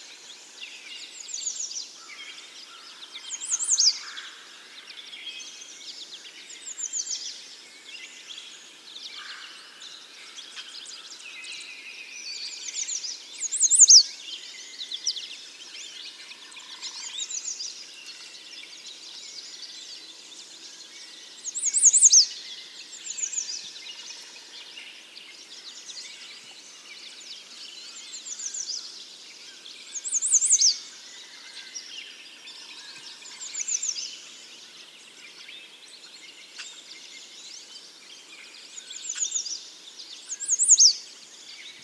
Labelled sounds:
American Redstart (Setophaga ruticilla)
- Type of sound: song